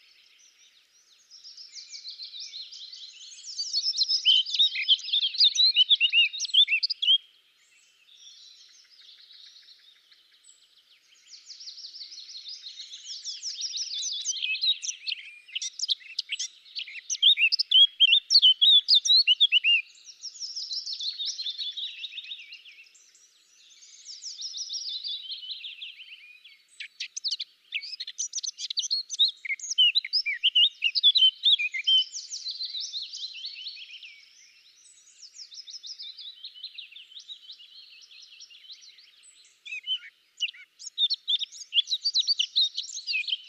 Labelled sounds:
Eurasian Blackcap (Sylvia atricapilla)
- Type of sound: song